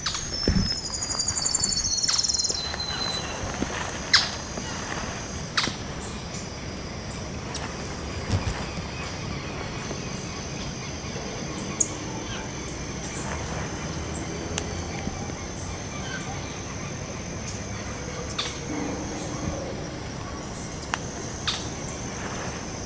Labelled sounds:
Canebrake Groundcreeper (Clibanornis dendrocolaptoides)
- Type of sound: call
- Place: Parque Provincial Araucaria, San Pedro, Misiones, Argentina
- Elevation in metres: 550
- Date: 2019-04-04 08:30